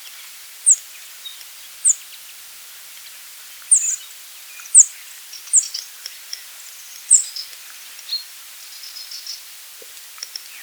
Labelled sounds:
Rock Bunting (Emberiza cia)
- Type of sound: call
- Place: Comarca de Antequera (near Antequera), Málaga, Andalucía, Spain
- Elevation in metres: 1200
- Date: 2017-10-11 08:30
- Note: Is the call on this file of the rockbunting? I am not shure because there where some other birds like black redstart, goldfinch, common linnet, cirl bunting, I also did see some rock buntings. high pass filter, noise reduction, fader, rock landscape with a few small tree's kind regards